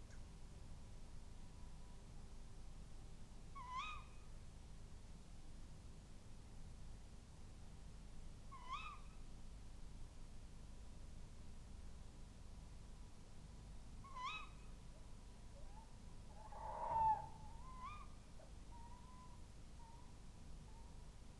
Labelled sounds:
Tawny Owl (Strix aluco)
- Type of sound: call